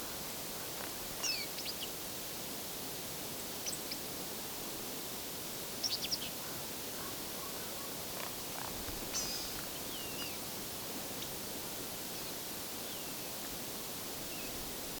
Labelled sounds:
Blue-grey Gnatcatcher (Polioptila caerulea)
- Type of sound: call, song
- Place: Bear Canyon, Pryor Mountains, Carbon County, Montana, United States
- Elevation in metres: 1600
- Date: 2017-05-19 14:14